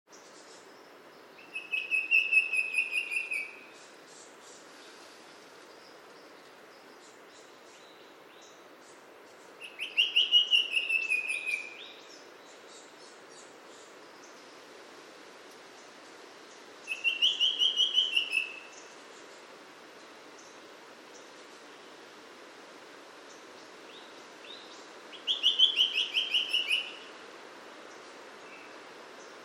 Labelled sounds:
Rufous Scrubbird (Atrichornis rufescens)
- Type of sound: call, song
- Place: Lamington NP, Australia
- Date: 2011-12-28 07:40